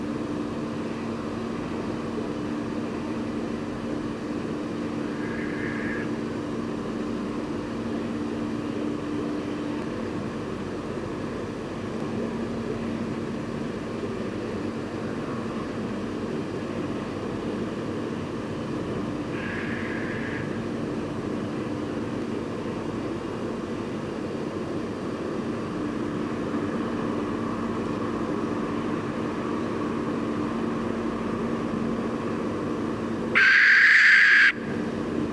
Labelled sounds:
Western Barn Owl (Tyto alba)
- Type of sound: call
- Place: Plaça Vila VNG - Catalunya, Spain
- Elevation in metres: 20
- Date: 2021-10-01 03:38